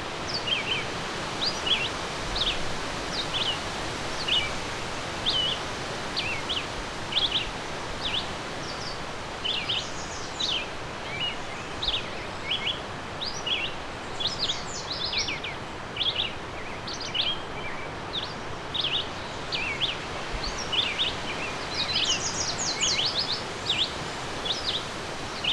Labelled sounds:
Red-eyed Vireo (Vireo olivaceus)
- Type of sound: song